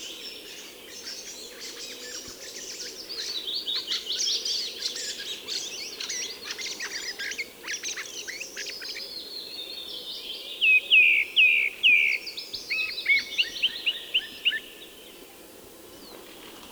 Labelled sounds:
Song Thrush (Turdus philomelos)
- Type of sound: song